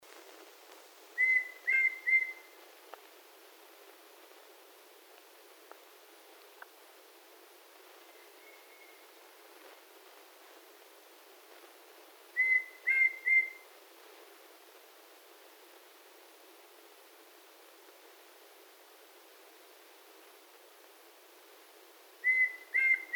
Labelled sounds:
White-bellied Antpitta (Grallaria hypoleuca)
- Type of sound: song
- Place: NE of San Jose de Lourdes, Cajamarca, Peru
- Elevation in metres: 2100
- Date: 1998-08-18 09:00
- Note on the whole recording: Song from a different individual than XC132111, but its neighbor, probably prompted into singing by the latter individual's song. Perched about 10-12cm up in understory of semi-disturbed forest at edge of pasture. Bird was collected (LSUMZ)